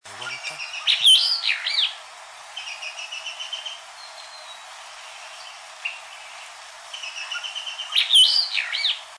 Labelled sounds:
Golden-winged Cacique (Cacicus chrysopterus)
- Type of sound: call
- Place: Santo Tomé Department, Corrientes, Argentina
- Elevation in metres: 90
- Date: 1996-09-28 17:30
- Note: Two songs of one cacique within the forest, feeding on flower nectar of the vine Pyrostegia